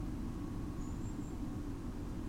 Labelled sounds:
Common Firecrest (Regulus ignicapilla)
- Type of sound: call, flight call, nocturnal flight call
- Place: Basel, Basel-Stadt, Basel-Stadt, Switzerland
- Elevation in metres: 280
- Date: 2020-03-21 03:00